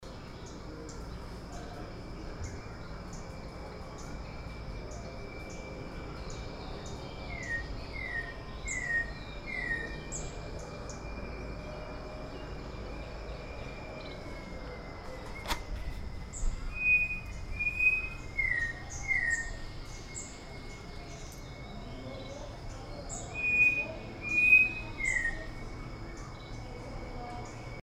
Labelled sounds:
White-bellied Drongo (Dicrurus caerulescens)
- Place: Ella, Badulla, Uva Province, Sri Lanka
- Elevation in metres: 900
- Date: 2018-04-06 09:00